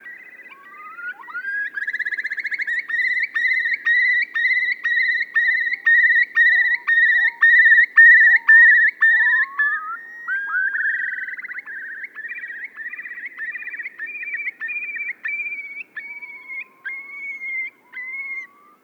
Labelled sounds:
Eurasian Curlew (Numenius arquata)
- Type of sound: flight call, song
- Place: Malham, North Yorkshire, England, United Kingdom
- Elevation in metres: 280
- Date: 2022-04-19 04:30